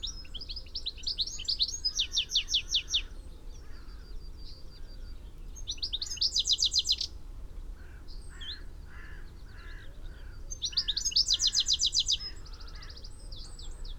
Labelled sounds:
European Goldfinch (Carduelis carduelis)